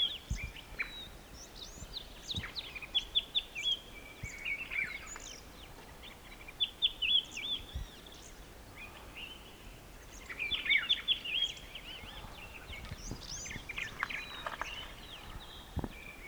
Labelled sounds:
Chestnut-vented Warbler (Curruca subcoerulea)
- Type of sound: call